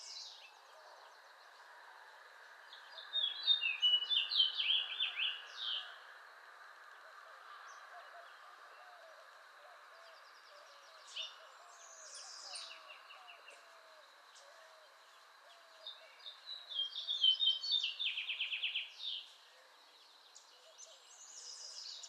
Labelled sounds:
House Finch (Haemorhous mexicanus)
- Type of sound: song